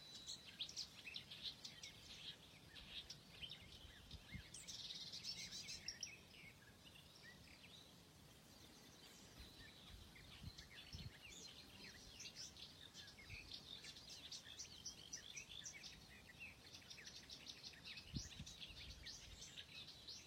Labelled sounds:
Marsh Warbler (Acrocephalus palustris)
- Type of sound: song